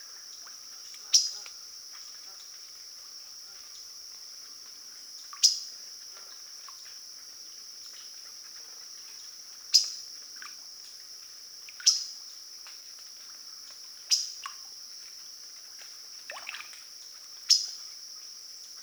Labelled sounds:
Northern Waterthrush (Parkesia noveboracensis)
- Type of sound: call